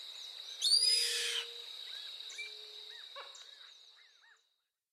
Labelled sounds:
Yellow-headed Caracara (Milvago chimachima)
- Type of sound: call
- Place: Reserva Ecológica de Guapi Açu (REGUA), RJ, Brazil
- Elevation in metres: 30
- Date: 2015-06-09 06:30